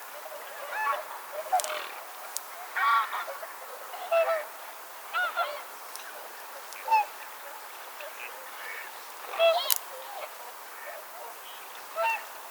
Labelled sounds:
Whooper Swan (Cygnus cygnus)